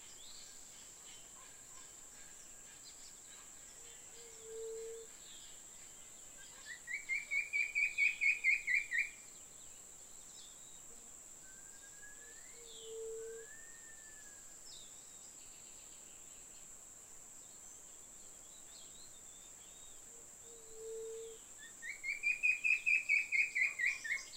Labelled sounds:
Cocoa Woodcreeper (Xiphorhynchus susurrans)
- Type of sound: song